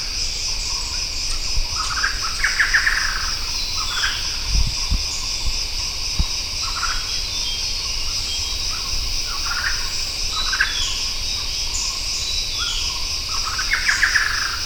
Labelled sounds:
Collared Babbler (Gampsorhynchus torquatus)
- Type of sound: call